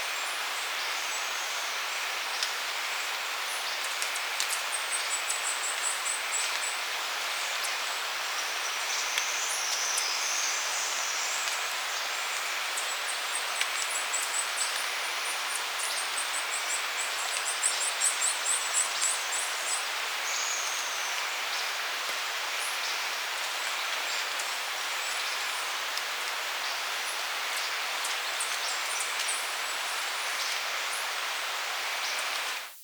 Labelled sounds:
Multicolored Tanager (Chlorochrysa nitidissima)